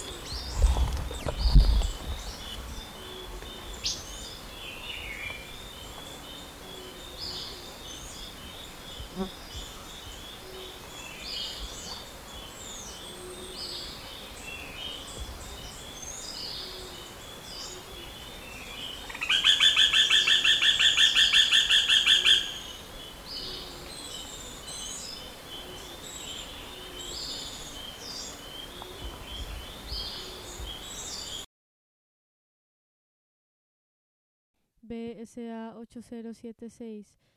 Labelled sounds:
Golden-olive Woodpecker (Colaptes rubiginosus)